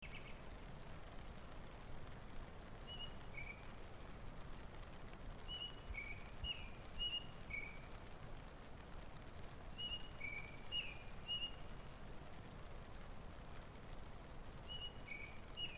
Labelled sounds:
American Robin (Turdus migratorius)
- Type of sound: song
- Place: Whale Bay, Prince William Sound, Alaska, USA, United States
- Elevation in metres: 0
- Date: 2010-06-18 13:15
- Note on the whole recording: Recorded in light rain